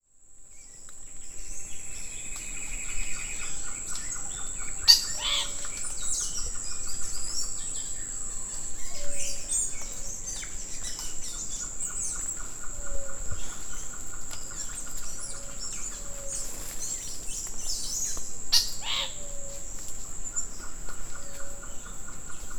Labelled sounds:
Little Cuckoo (Coccycua minuta)
- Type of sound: call, song
- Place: Reserva Natural Playa Guio, San José del Guaviare, Guaviare, Colombia
- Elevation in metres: 180
- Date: 2013-07-02 13:08
- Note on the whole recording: ID accurancy: 100%. Habitat: Second growth lowland forest. Code: 1097. TASCAM DR 100 MKII with internal mic